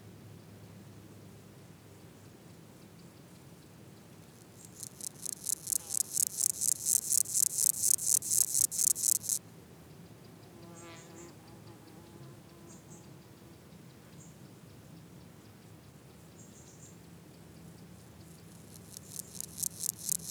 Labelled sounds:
Meadow Grasshopper (Pseudochorthippus parallelus)
- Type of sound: calling song